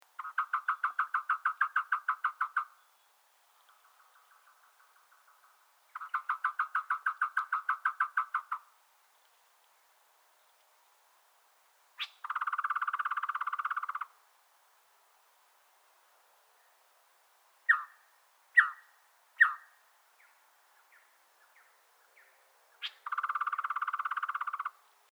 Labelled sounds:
White-eared Honeyeater (Nesoptilotis leucotis)
- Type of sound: call, song
- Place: Engadine, New South Wales, Australia
- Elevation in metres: 120
- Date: 2015-08-09 10:30